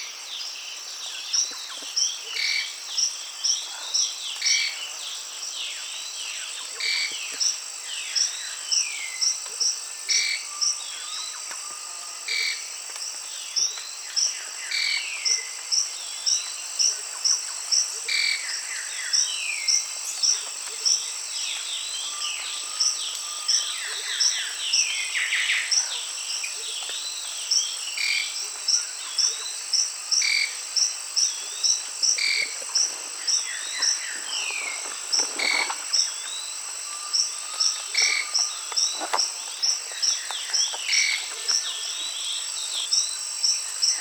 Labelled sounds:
Acre Tody-Tyrant (Hemitriccus cohnhafti)